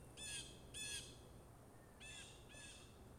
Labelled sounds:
Blue Jay (Cyanocitta cristata)
- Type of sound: call
- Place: Les Laurentides Regional County Municipality (near Val-David), Laurentides, Quebec, Canada
- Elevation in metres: 400
- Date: 2022-09-27 15:30